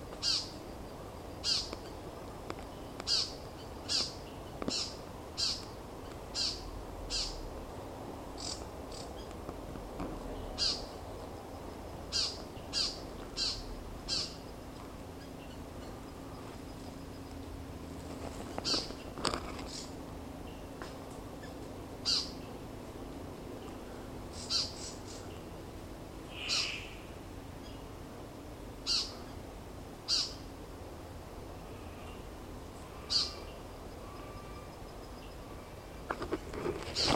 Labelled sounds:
Pale-yellow Robin (Tregellasia capito)
- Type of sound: alarm call